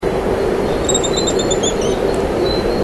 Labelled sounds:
Chestnut-crowned Becard (Pachyramphus castaneus)
- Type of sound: call
- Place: Itatiaia NP, RJ, Brazil
- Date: 1998-12-09 17:25